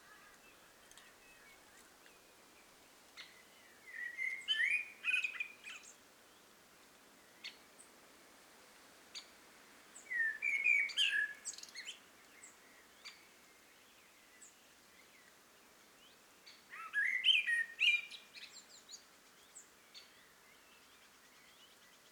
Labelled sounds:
Common Blackbird (Turdus merula)
- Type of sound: song